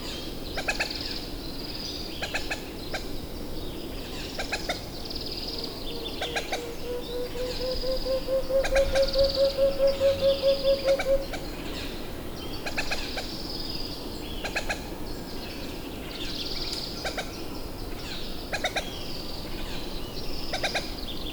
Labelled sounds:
Chestnut-throated Huet-huet (Pteroptochos castaneus)
- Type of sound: call, song
- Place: Vichuquén, Curicó, Maule, Chile
- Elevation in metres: 50
- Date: 2019-11-17 19:30